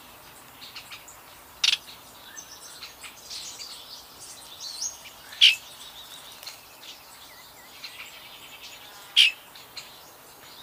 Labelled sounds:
Hooded Oriole (Icterus cucullatus)
- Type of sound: call